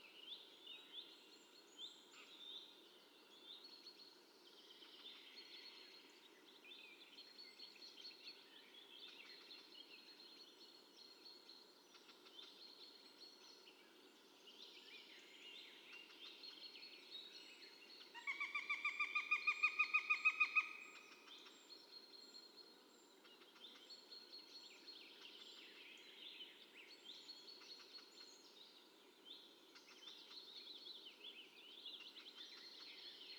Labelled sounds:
Northern Goshawk (Accipiter gentilis)
- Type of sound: call